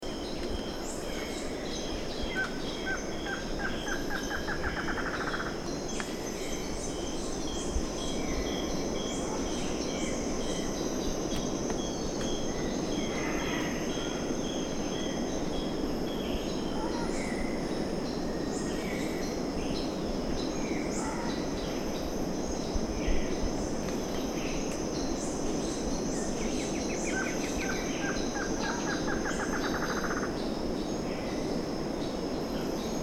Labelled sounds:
Natterer's Slaty Antshrike (Thamnophilus stictocephalus)
- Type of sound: song
- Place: Itaituba, Para, Brazil
- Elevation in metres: 70
- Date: 2013-10-01 10:00